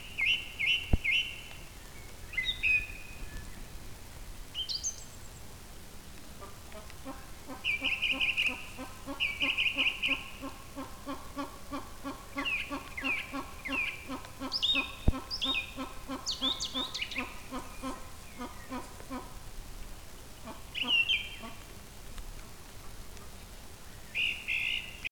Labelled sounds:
Western Capercaillie (Tetrao urogallus)
- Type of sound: alarm call